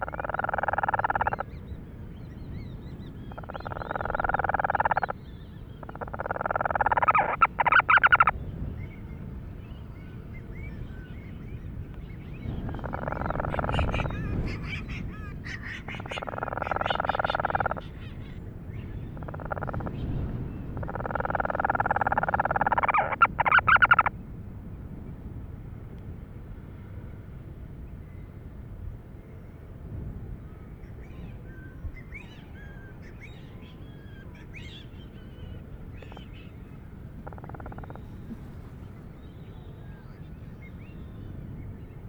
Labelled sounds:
Cape Verde Storm Petrel (Hydrobates jabejabe)
- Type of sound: song